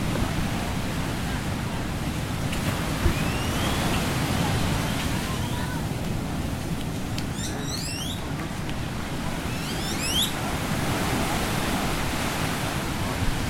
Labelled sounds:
Great-tailed Grackle (Quiscalus mexicanus)
- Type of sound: song
- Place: Tayrona National Park, Cabo San Juan beach, Santa Marta, Magdalena, Colombia
- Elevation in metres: 0
- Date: 2017-01-06 09:30
- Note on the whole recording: Several individuals were seen and heard near the beach. Some displayed aggresive postures bewteeen them. Recording distance was 4 meters